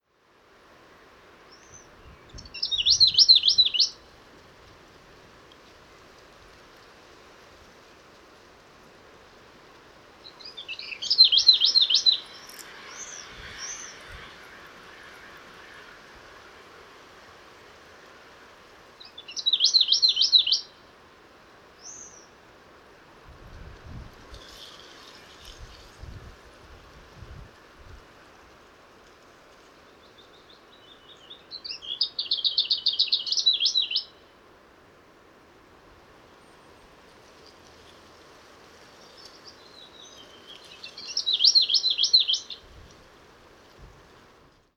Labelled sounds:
Lesser Whitethroat (Curruca curruca)
- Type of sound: song
- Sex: male
- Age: adult
- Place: Gotland, Gotlands län, Sweden
- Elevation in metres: 20
- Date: 2020-06-13 14:26
- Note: Weird song. It sometimes sings the normal song for the species, but mostly as in this recording